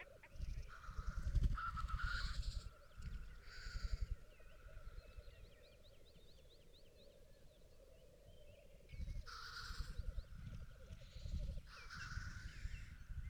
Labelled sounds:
Black Grouse (Lyrurus tetrix)